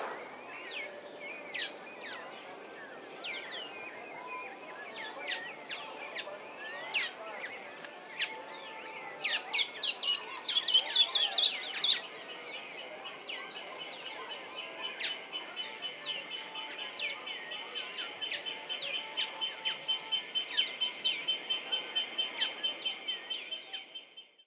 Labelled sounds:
Blue-grey Tanager (Thraupis episcopus)
- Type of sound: song